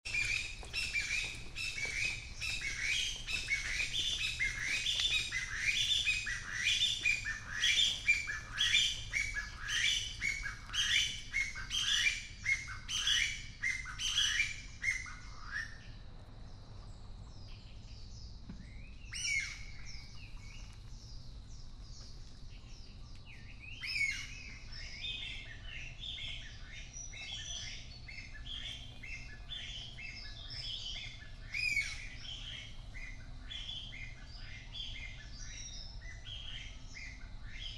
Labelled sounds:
Chinese Bamboo Partridge (Bambusicola thoracicus)
- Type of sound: call, song
- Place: Leshan Shi, Sichuan Sheng, China
- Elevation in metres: 500
- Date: 2016-06-11 08:00
- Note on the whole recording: At least four different birds calling, including a male and female in duet at start of recording